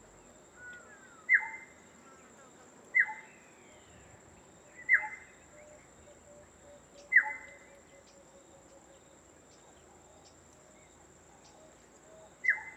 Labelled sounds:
Black-headed Oriole (Oriolus larvatus)
- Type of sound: call